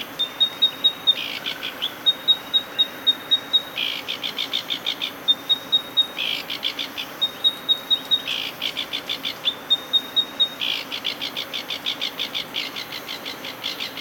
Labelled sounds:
Sharpe's Akalat (Sheppardia sharpei)
- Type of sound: alarm call